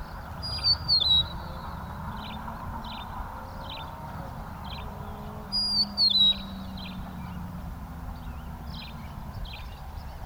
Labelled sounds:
Rufous-naped Lark (Mirafra africana)
- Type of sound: song